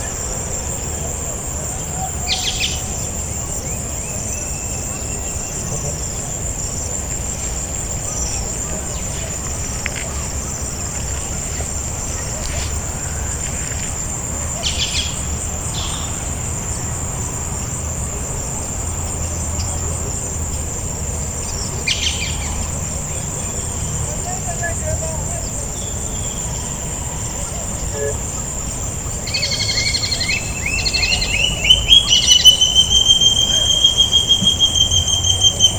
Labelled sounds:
Gabar Goshawk (Micronisus gabar)
- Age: adult
- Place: University Campus, Maiduguri, Borno, Nigeria
- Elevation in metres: 340
- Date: 2020-09-23 17:30